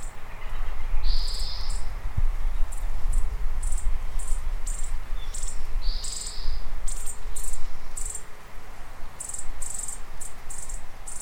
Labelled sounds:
Chipping Sparrow (Spizella passerina)
- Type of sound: call